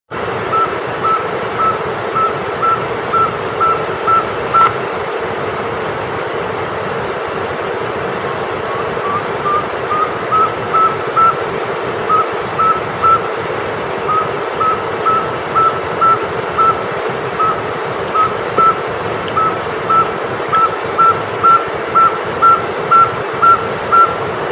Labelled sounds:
Northern Saw-whet Owl (Aegolius acadicus)
- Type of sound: song
- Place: Forest Rd. 112 near White Mountain Reservoir, Apache National Forest, Apache County, Arizona, United States
- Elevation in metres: 2800
- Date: 2015-10-25 19:30